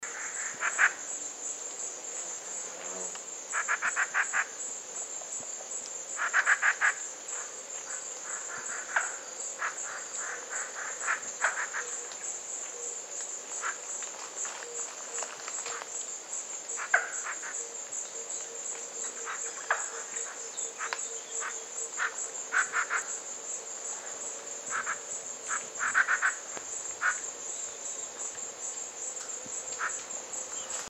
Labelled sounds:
Fischer's Greenbul (Phyllastrephus fischeri)
- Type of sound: call
- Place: Arabuko-Sokoke Forest, Kenya
- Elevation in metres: 60
- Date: 2018-12-03 07:20